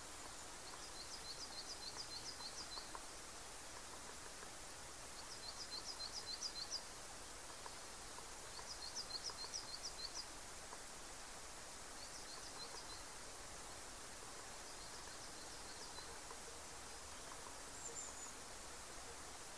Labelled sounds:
Coal Tit (Periparus ater)